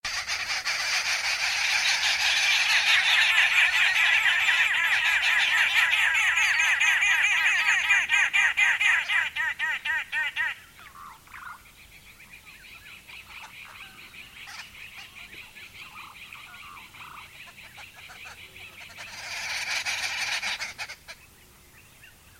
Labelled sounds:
Arrow-marked Babbler (Turdoides jardineii)
- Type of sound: call
- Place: Zaagkuildrift road to Kgomo-Kgomo, Gauteng, South Africa
- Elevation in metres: 1000
- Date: 2015-12-13 05:00
- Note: A flock of these birds seen in an Acacia tree in the dawn chorus before sunrise in mid summer